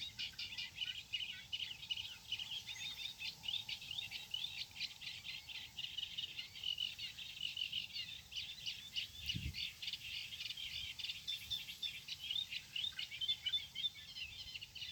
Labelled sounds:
Eurasian Reed Warbler (Acrocephalus scirpaceus)